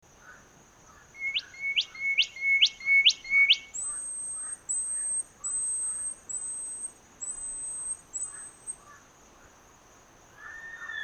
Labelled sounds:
Spotted Quail-thrush (Cinclosoma punctatum)
- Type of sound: call, song
- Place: Kings Tableland Road, Wentworth Falls, New South Wales, Australia
- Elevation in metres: 850
- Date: 2016-01-10 11:15
- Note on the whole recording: calls and a different song type from the same bird as in XC329690, given as it was walking on the ground in dense growth, in response to playback